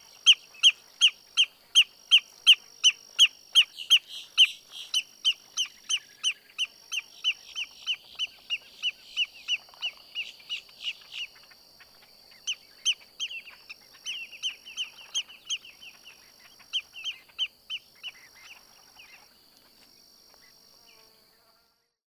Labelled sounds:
Lesser Yellowlegs (Tringa flavipes)
- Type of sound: call